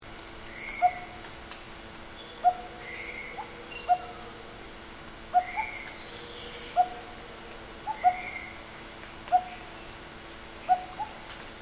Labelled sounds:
Coppersmith Barbet (Psilopogon haemacephalus)
- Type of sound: song
- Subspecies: mindanensis
- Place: Mindanao; Zamboanga, Pasonanca Watershed Reserve, Cabonegro, Philippines
- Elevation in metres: 660
- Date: 2009-12-09